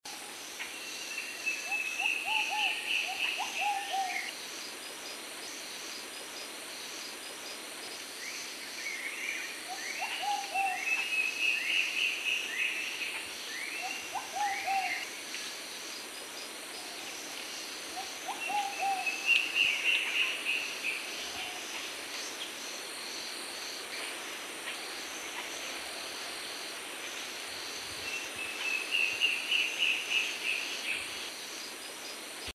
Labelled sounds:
Yellow-breasted Warbling Antbird (Hypocnemis subflava)
- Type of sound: song
- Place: Parque Estadual Chandless, Santa Rosa do Purus, Acre, Brazil
- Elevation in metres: 220
- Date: 2008-08-03 15:40